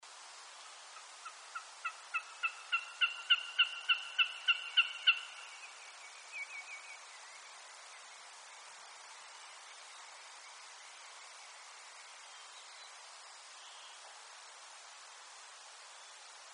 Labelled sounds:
Wilson's Snipe (Gallinago delicata)
- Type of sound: call
- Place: Lower McKinley River, Denali National Park, Alaska, United States
- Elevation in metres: 223
- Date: 2013-06-02 09:00